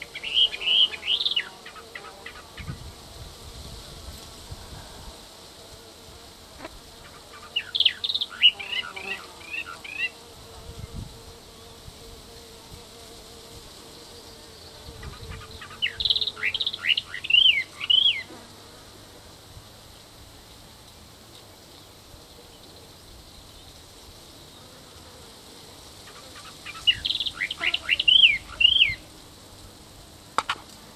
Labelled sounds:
Eastern Orphean Warbler (Curruca crassirostris)
- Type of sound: song